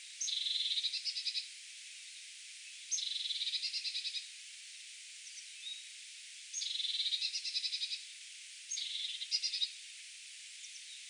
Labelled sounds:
Eurasian Blue Tit (Cyanistes caeruleus)
- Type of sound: alarm call